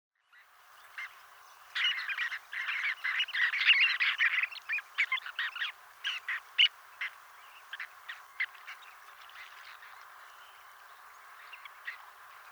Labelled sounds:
Dunlin (Calidris alpina)
- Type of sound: call
- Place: Biolab Road, Canaveral National Seashore, Brevard County, Florida, United States
- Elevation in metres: 0
- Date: 2013-11-07 09:04
- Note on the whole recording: Feeding, mostly Dunlin (yellowlegs, Red Knot, Least Sandpiper present), Least Sandpiper briefly and I think Lesser Yellowlegs heard not loud in background